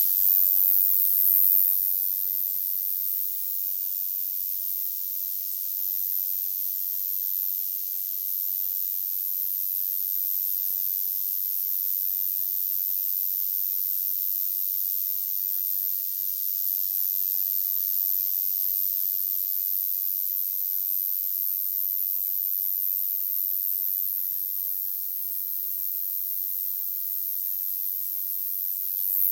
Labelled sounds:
Large Conehead (Ruspolia nitidula)
- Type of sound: calling song
- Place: Arrondissement de Bastia (near Lucciana), Haute-Corse, Corsica, France
- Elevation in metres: 0
- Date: 2022-06-28 21:00